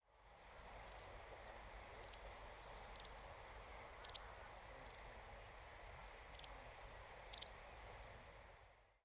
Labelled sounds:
White Wagtail (Motacilla alba)
- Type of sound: call
- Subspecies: alba
- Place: Ottenby, Öland, Sweden
- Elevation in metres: 0
- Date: 2023-09-10 10:00